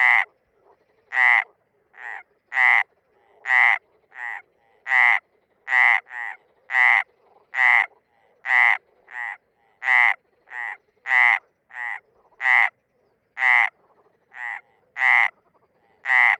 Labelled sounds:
Mediterranean Tree Frog (Hyla meridionalis)
- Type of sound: advertisement call